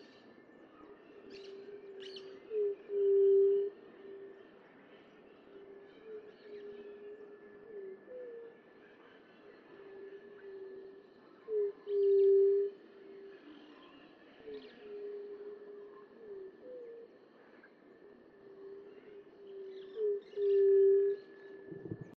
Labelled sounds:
White-tipped Dove (Leptotila verreauxi)
- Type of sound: song